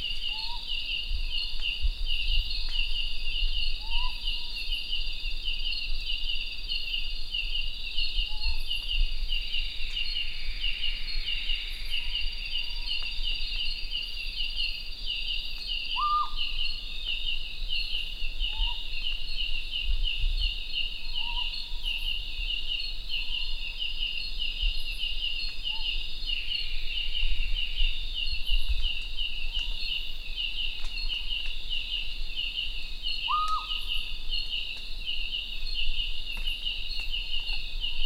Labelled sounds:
Rinjani Scops Owl (Otus jolandae)
- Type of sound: song